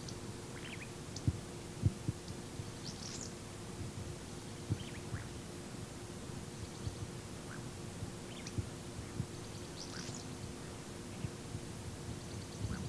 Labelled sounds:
Short-tailed Field Tyrant (Muscigralla brevicauda)
- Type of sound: song